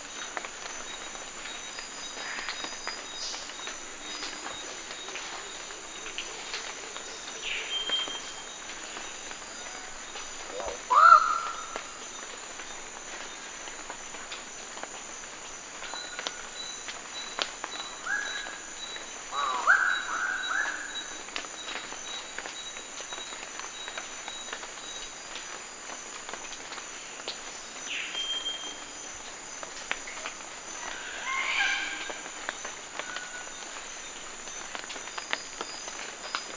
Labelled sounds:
Lesser Bird-of-paradise (Paradisaea minor)
- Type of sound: song
- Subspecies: minor
- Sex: male
- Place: Nimbokrang, Papua, Indonesia
- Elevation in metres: 70
- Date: 2014-07-28 05:55
- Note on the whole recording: Male at display tree